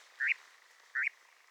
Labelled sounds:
European Nightjar (Caprimulgus europaeus)
- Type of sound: call, flight call
- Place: Rochefort-en-Yvelines, Yvelines, Île-de-France, France
- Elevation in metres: 110
- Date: 2020-05-16 21:00